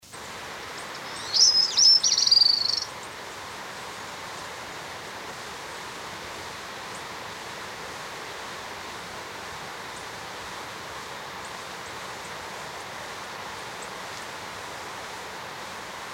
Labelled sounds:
White-banded Tyrannulet (Mecocerculus stictopterus)
- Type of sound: call
- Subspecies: stictopterus
- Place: Napo: Papallacta, Ecuador
- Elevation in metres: 3000
- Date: 1984-05-17